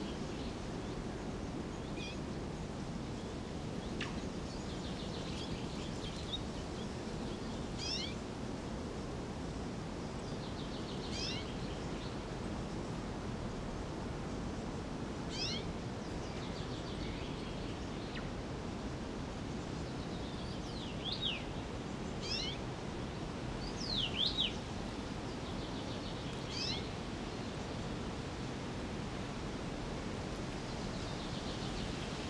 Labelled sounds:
Common Rosefinch (Carpodacus erythrinus)